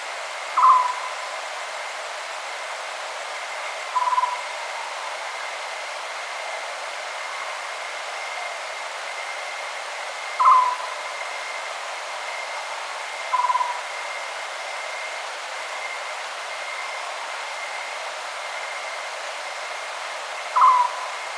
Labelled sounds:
African Scops Owl (Otus senegalensis)
- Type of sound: song